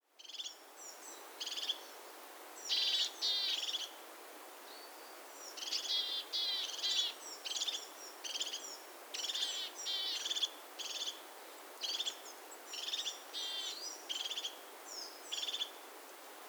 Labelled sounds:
European Crested Tit (Lophophanes cristatus)
- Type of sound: alarm call, call
- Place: Laterns (near Dornbirn), Dornbirn District, Vorarlberg, Austria
- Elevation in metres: 1600
- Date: 2021-10-20 14:45
- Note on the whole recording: subalpine spruce forest